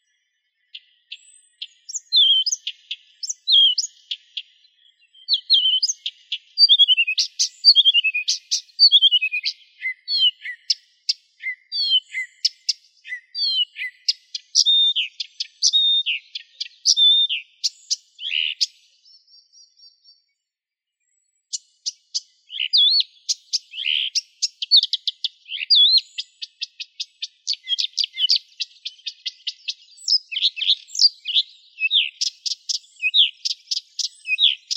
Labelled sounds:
Blyth's Reed Warbler (Acrocephalus dumetorum)
- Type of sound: song